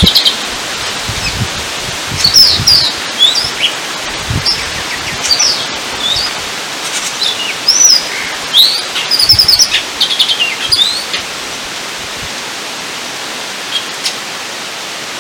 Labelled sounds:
Epaulet Oriole (Icterus cayanensis)
- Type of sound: song